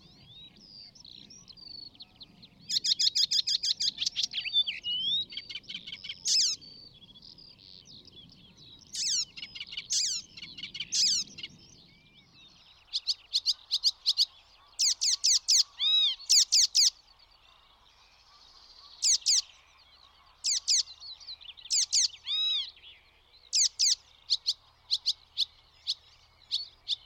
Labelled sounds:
Icterine Warbler (Hippolais icterina)
- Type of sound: song